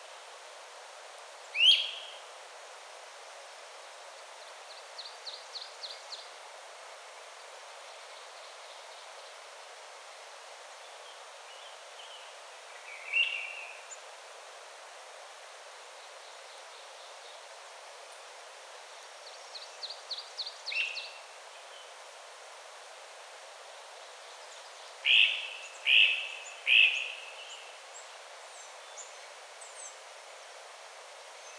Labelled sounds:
Great Crested Flycatcher (Myiarchus crinitus)
- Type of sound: call